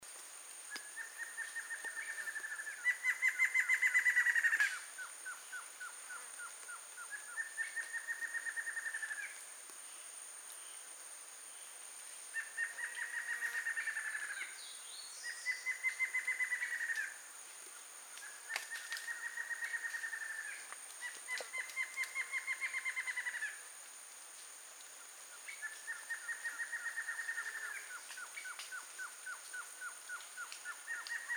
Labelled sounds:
Chestnut-backed Antshrike (Thamnophilus palliatus)
- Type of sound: call, song
- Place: La Habana, El Cutal, Beni dept., Bolivia
- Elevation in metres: 150
- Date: 2013-09-06 11:00